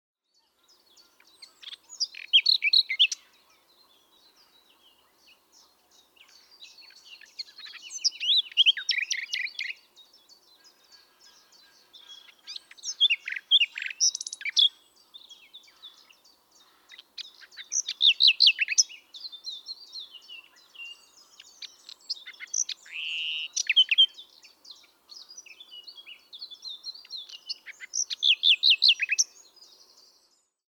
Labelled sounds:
Common Nightingale (Luscinia megarhynchos)
- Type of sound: song
- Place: Mechels Broek, Mechelen, Antwerpen, Belgium
- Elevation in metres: 0
- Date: 2020-04-23 06:00